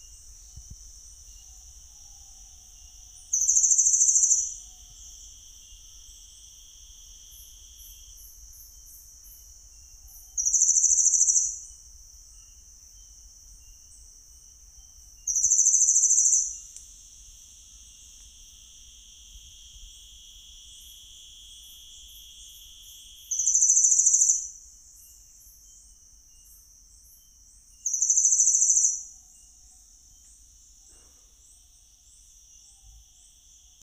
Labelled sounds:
Temminck's Seedeater (Sporophila falcirostris)
- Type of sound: song